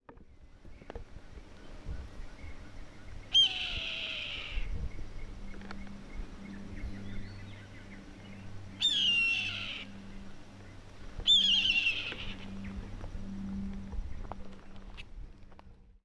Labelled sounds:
Red-tailed Hawk (Buteo jamaicensis)
- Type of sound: call
- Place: Cocula Municipality, Guerrero, Mexico
- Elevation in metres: 550
- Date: 2015-05-28 16:00
- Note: Recorder Zoom H4n y Shotgun AT-835a